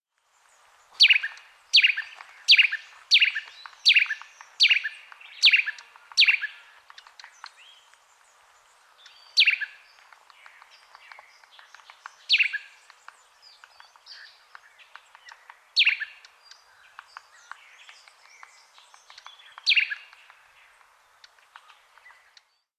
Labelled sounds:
Superciliated Wren (Cantorchilus superciliaris)
- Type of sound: song
- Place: Bosque Pomac, Lambayeque, Peru
- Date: 2007-12-24 11:30
- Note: ID certainty 100%. (Archiv. tape 521 side A track 49 seq. A)